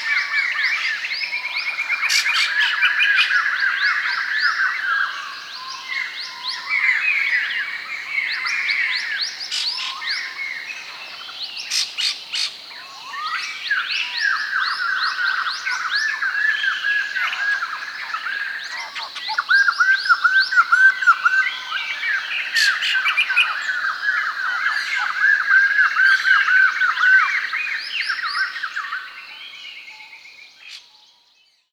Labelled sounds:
White-crested Laughingthrush (Garrulax leucolophus)
- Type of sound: song